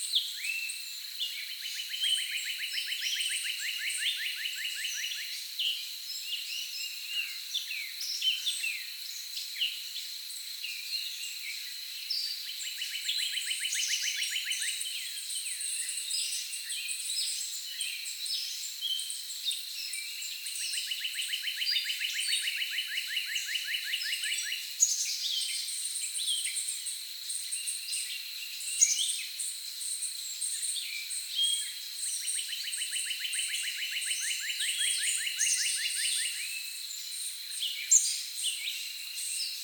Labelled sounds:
Grey Catbird (Dumetella carolinensis)
- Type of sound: call
- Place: Hendrix Habitat - Fairview, Williamson County, Tennessee, United States
- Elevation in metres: 260
- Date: 2020-06-11 07:30
- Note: Autorecorded (unattended) using AudioMoth. Trying to identify bird at 1, 12, 20, and 32 seconds